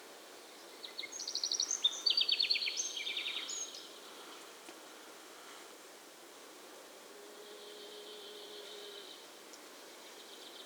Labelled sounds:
Taiga Flycatcher (Ficedula albicilla)
- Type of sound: song
- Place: Slyudyansky District, Irkutskaya oblast, Russian Federation
- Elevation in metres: 500
- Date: 2019-06-26 05:00